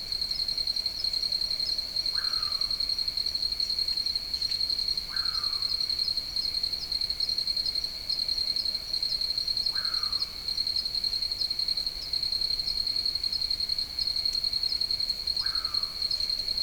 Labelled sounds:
Ocellated Poorwill (Nyctiphrynus ocellatus)
- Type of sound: song